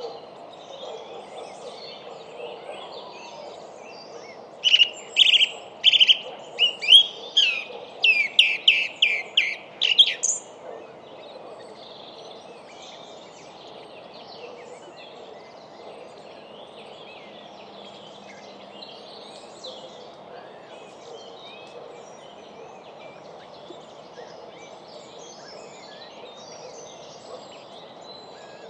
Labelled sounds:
Song Thrush (Turdus philomelos)
- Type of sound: song